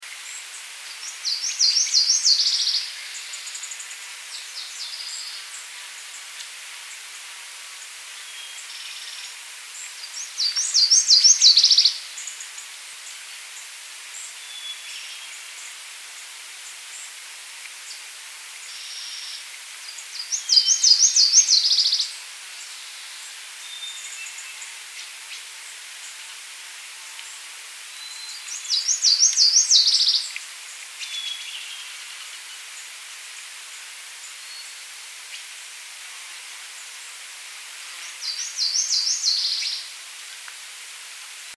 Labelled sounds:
Nashville Warbler (Leiothlypis ruficapilla)
- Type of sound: song
- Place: Takhlakh Lake, Gifford-Pinchot NF, Skamania County, Washington, United States
- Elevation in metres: 1400
- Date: 2015-06-17 15:05
- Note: Slightly unusual song. [Thanks to Alan Knue - who also saw this bird - for confirming the recording ID]